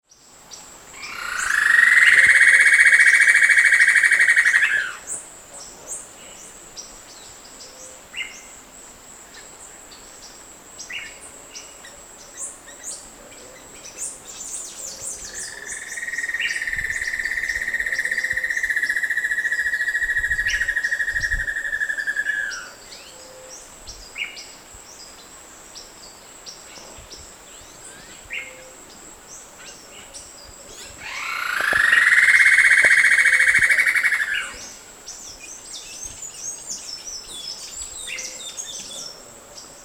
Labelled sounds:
Cinnamon-throated Woodcreeper (Dendrexetastes rufigula)
- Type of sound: song
- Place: Amazonia Lodge, Madre de Dios, Peru
- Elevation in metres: 550
- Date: 2011-10-07 13:52
- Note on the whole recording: 2 birds after playback in lodge garden